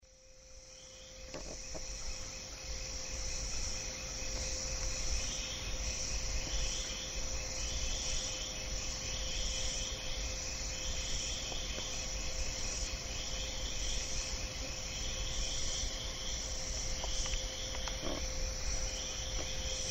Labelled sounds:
Three-striped Poison Frog (Ameerega trivittata)
- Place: Amazonas, Benjamin Constant, Brazil
- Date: 1985-11-14 13:10
- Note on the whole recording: ID by Hoogmoed: Epipedobates trivittatus